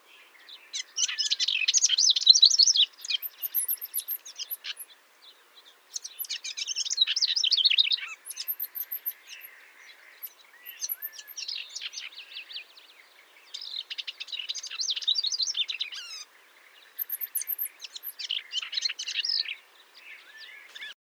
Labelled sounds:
House Wren (Troglodytes aedon)